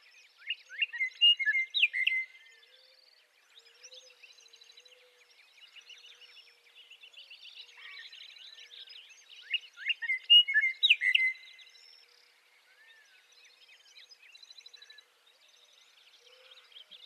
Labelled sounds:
Scott's Oriole (Icterus parisorum)
- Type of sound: dawn song